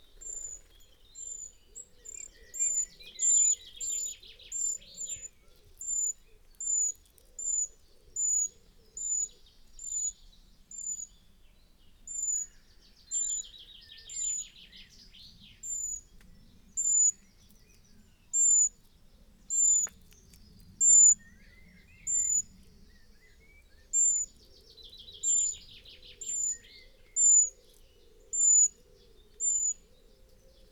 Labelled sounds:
Eurasian Treecreeper (Certhia familiaris)
- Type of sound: call
- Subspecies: britannica
- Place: Ryedale District (near West Lutton), North Yorkshire, England, United Kingdom
- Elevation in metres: 100
- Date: 2021-07-04 07:40